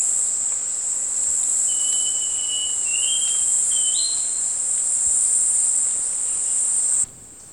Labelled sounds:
Brown-winged Schiffornis (Schiffornis turdina)
- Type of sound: song
- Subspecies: amazonum
- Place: Junglaven area, Amazonas, Venezuela
- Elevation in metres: 100
- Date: 1993-11-01
- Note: ID certainty 100%. (Archiv. tape 5 side A track 39 seq. A)